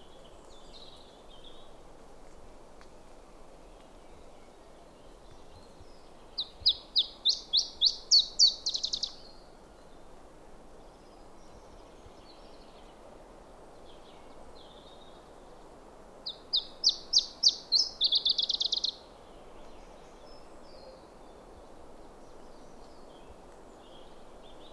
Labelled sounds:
Iberian Chiffchaff (Phylloscopus ibericus)
- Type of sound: song